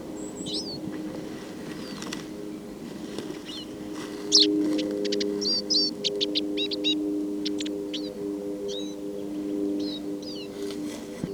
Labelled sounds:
Eurasian Siskin (Spinus spinus)
- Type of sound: call, flight call, imitation of Richard's Pipit, mimicry
- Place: Gambaiseuil, Yvelines, Île-de-France, France
- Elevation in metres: 130
- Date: 2018-03-25 08:30